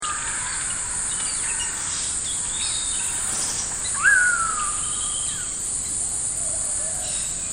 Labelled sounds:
Screaming Piha (Lipaugus vociferans)
- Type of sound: song
- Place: Sachavacayoc Lodge, Tambopata, Peru
- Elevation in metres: 270
- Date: 2003-09-22 15:00